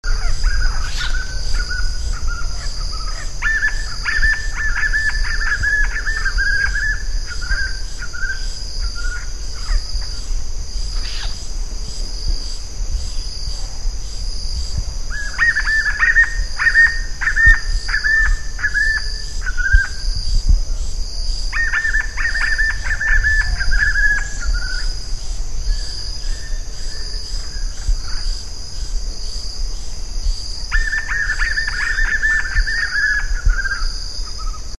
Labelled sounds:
White-eared Puffbird (Nystalus chacuru)
- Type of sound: chorus
- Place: PROCOSARA, PN San Rafael, Paraguay
- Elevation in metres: 300
- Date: 2007-03-22